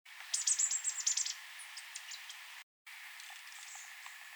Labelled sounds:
Marsh Tit (Poecile palustris)
- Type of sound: call
- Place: Mława (near Mlawa), Mława County, Masovian Voivodeship, Poland
- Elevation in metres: 140
- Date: 2013-08-03 08:30